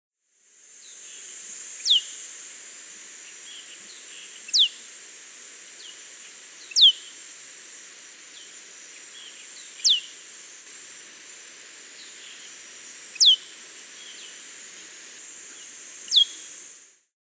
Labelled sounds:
White-faced Starling (Sturnornis albofrontatus)
- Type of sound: call
- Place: Martin's Lodge area, Sri Lanka
- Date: 2016-03-30 12:00